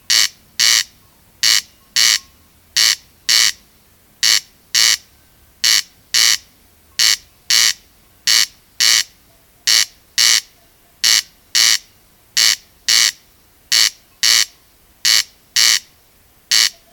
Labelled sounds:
Corn Crake (Crex crex)
- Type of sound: song